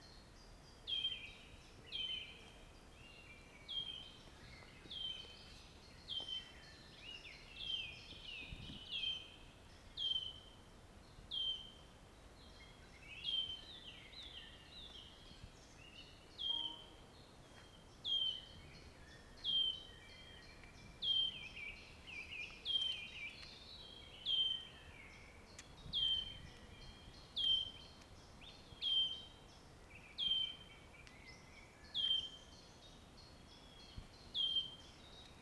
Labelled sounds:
Wood Warbler (Phylloscopus sibilatrix)
- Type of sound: alarm call, call
- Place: Dąb szypułkowy - pomnik przyrody (near Borek), Powiat trzebnicki, Dolnośląskie, Poland
- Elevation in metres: 100
- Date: 2021-06-11 19:27
- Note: Wet deciduous forest. Bird seen with food for nestlings. Recorder Zoom H1n. No edit